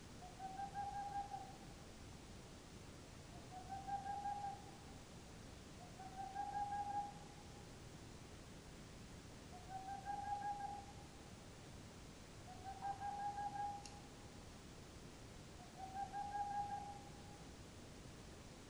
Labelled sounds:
Boreal Owl (Aegolius funereus)
- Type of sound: song